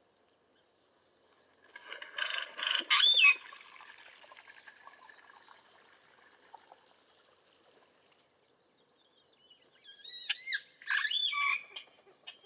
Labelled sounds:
Great-tailed Grackle (Quiscalus mexicanus)